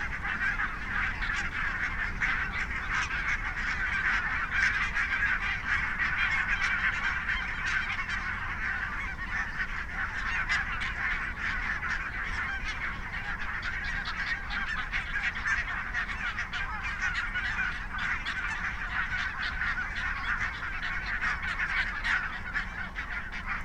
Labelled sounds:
Barnacle Goose (Branta leucopsis)